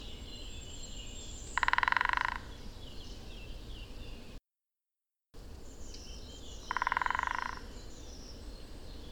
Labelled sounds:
Great Spotted Woodpecker (Dendrocopos major)
- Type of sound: drumming
- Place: Bonrepos, Hautes-Pyrénées, Occitanie, France
- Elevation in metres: 500
- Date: 2017-04-08 10:00
- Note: Tascam DR05 - Parabole Wildtronics - 65 - BONREPOS, La Gouteyre - Le 8 avril 2017, 10h